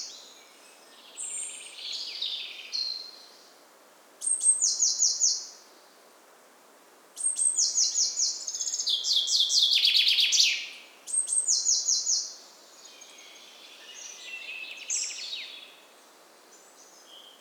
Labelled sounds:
Eurasian Blue Tit (Cyanistes caeruleus)
- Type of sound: song